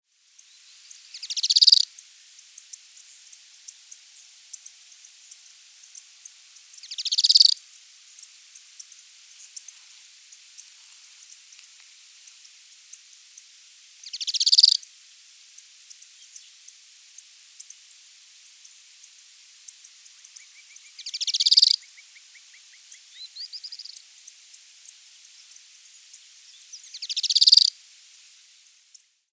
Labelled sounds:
Hudson's Canastero (Asthenes hudsoni)
- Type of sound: song
- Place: Puente Hierro, 25 de Mayo, Buenos Aires, Argentina
- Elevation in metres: 25
- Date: 2006-02-16